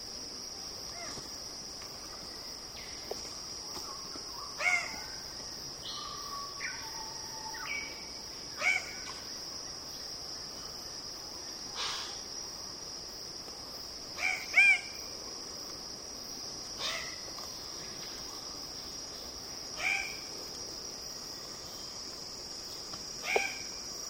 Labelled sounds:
Red Bird-of-paradise (Paradisaea rubra)
- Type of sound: call